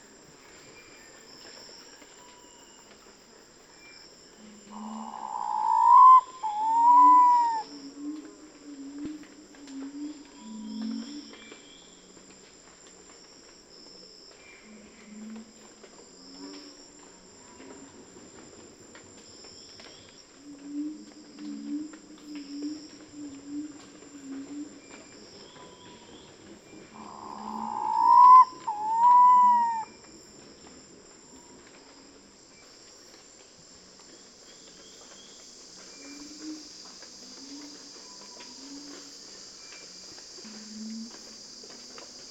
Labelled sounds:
North Moluccan Pitta (Erythropitta rufiventris)
- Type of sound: song